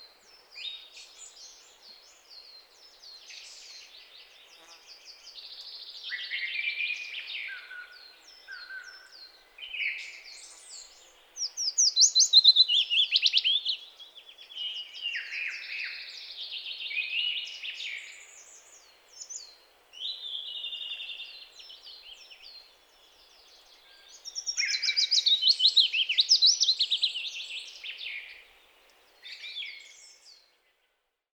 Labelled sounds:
Willow Warbler (Phylloscopus trochilus)
- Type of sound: song